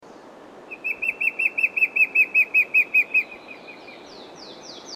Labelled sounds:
Western Fire-eye (Pyriglena maura)
- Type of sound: song
- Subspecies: marcapatensis
- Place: Quitacalzones, Manu road, Peru
- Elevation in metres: 750
- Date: 2010-07-21